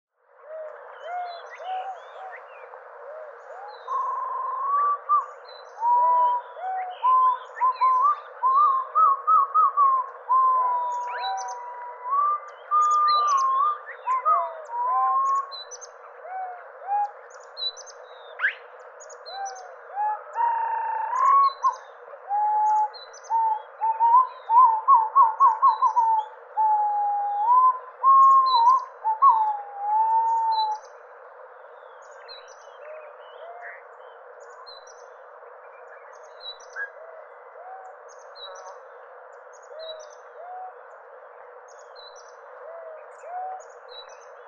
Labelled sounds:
Wedge-tailed Green Pigeon (Treron sphenurus)
- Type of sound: song
- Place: Pangot, Uttarakhand, India
- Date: 2019-04-12 18:00